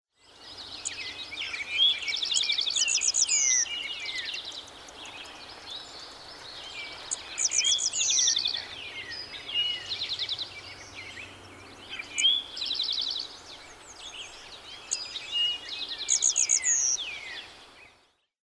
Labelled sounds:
Golden-winged Warbler (Vermivora chrysoptera)
- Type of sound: song
- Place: Coberly Sods, Randolph Co., West Virginia, United States
- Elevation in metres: 622
- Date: 2010-05-03 11:30